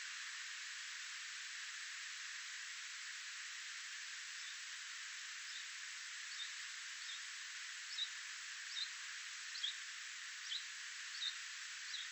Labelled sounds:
Common Chiffchaff (Phylloscopus collybita)
- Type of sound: call